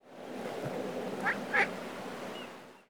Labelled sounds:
Mallard (Anas platyrhynchos)
- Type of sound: call
- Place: Gemeinde Thüringen (near Thüringen), Bludenz, Vorarlberg, Austria
- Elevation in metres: 700
- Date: 2022-01-02 10:45
- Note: one "intersex" individual, i.e. plumage with male and female characteristics, does not take part in courtship displays